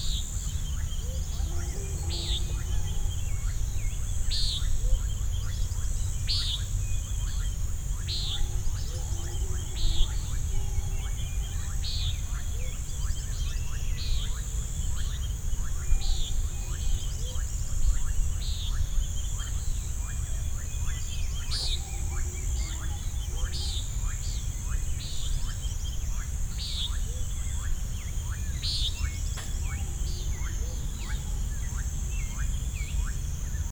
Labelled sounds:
Common Nighthawk (Chordeiles minor)
- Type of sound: song